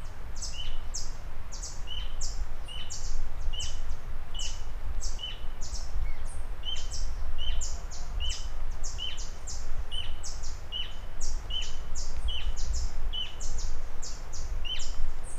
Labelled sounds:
Rufous-tailed Jacamar (Galbula ruficauda)
- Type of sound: call